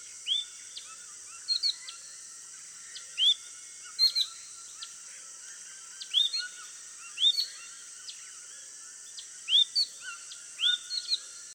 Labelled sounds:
Red-billed Pied Tanager (Lamprospiza melanoleuca)